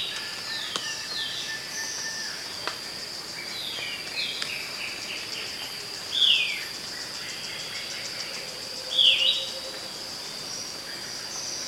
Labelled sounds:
Euler's Flycatcher (Lathrotriccus euleri)
- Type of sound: dawn song